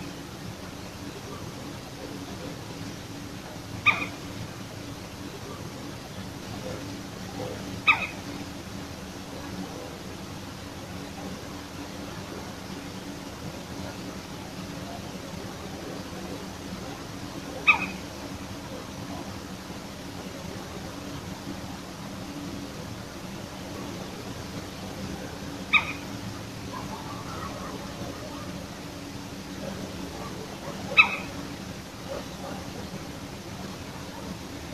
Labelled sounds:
Little Owl (Athene noctua)
- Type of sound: call